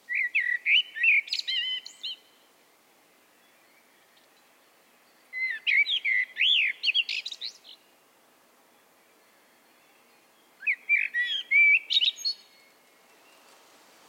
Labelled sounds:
Common Blackbird (Turdus merula)
- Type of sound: song